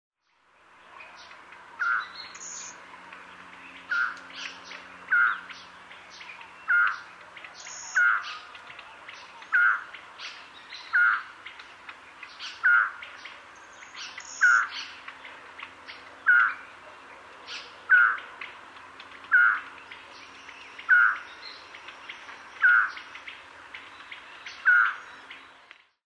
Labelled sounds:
Black-backed Antshrike (Thamnophilus melanonotus)
- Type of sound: song
- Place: Ecoparque Los Besotes, Valledupar, Cesar, Colombia
- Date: 2021-11-13 07:00